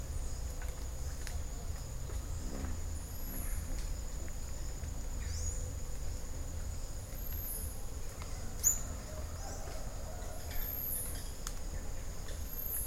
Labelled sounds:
Reddish Hermit (Phaethornis ruber)
- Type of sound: flight call
- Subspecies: ruber
- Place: Campos de Bragança, Para, Brazil
- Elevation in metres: 10
- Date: 2013-10-07 07:00